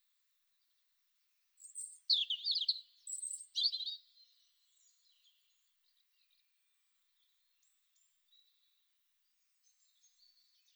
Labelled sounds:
European Robin (Erithacus rubecula)
- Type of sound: dawn song